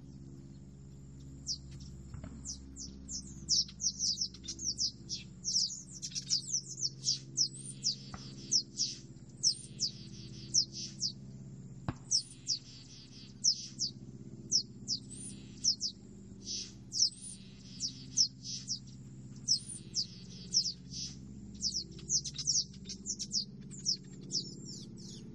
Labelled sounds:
Black-headed Weaver (Ploceus melanocephalus)